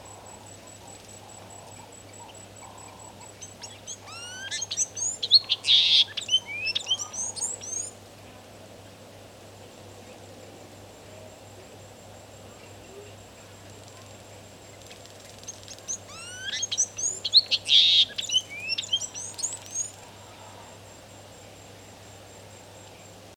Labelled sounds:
Blue Waxbill (Uraeginthus angolensis)
- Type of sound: song